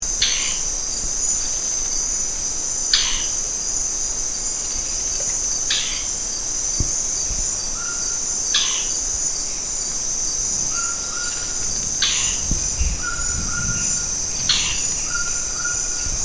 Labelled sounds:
Buff-throated Foliage-gleaner (Automolus ochrolaemus)
- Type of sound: call
- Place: Cristalino Jungle Lodge, MT, Brazil
- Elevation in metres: 260
- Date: 2018-08-09 17:00
- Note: At Pocinha Francisco